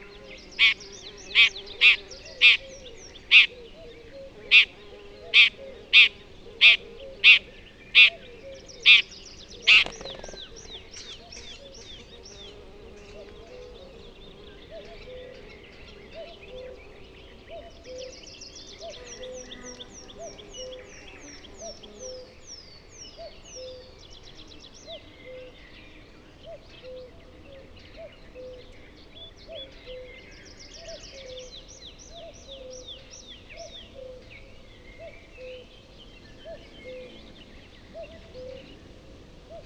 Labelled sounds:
Red-backed Shrike (Lanius collurio)
- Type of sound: song